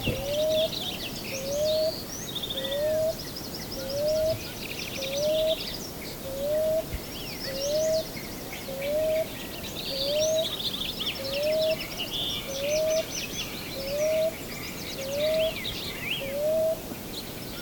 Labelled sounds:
Common Ground Dove (Columbina passerina)
- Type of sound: call
- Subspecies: pallescens
- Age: adult
- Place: Honnas Pond, Arivaca, Pima County, Arizona, United States
- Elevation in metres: 1100
- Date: 2020-05-25 06:53